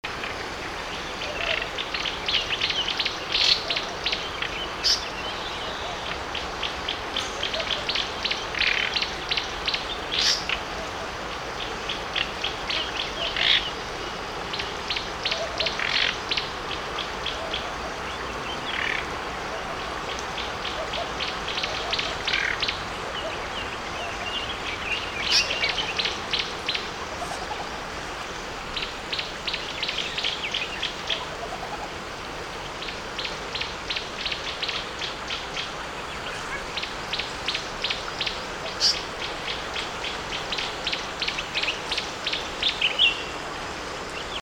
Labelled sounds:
African Paradise Flycatcher (Terpsiphone viridis)
- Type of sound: call
- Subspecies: ferreti
- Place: Parc national de Bamako, Mali
- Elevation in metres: 360
- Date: 2015-10-10 08:14